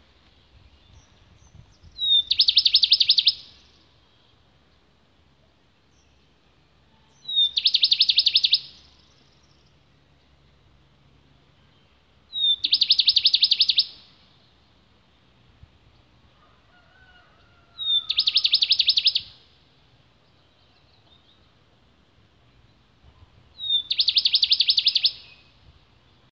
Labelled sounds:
Cinnamon Bracken Warbler (Bradypterus cinnamomeus)
- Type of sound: song